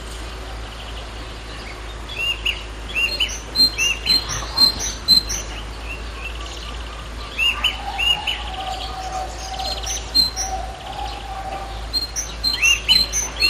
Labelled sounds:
Song Thrush (Turdus philomelos)
- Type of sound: song